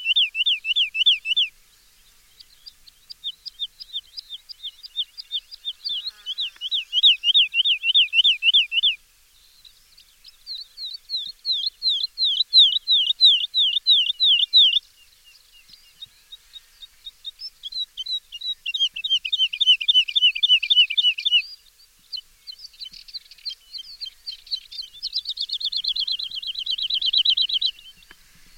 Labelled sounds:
Woodlark (Lullula arborea)
- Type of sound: song